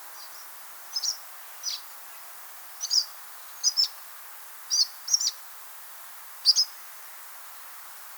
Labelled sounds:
Barn Swallow (Hirundo rustica)
- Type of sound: flight call
- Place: Ida Gerhard, Netherlands
- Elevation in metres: 10
- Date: 2022-09-05 07:56